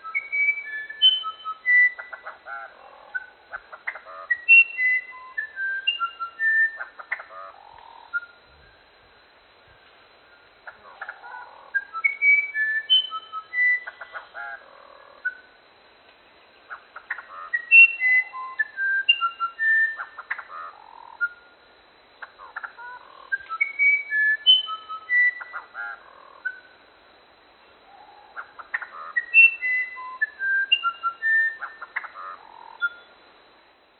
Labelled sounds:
Musician Wren (Cyphorhinus arada)
- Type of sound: song